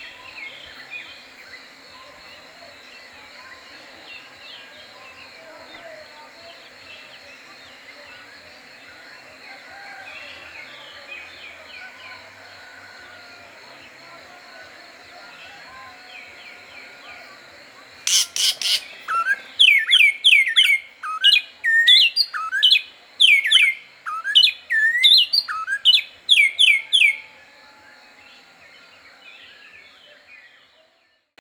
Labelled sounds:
Spotted Palm Thrush (Cichladusa guttata)
- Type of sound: song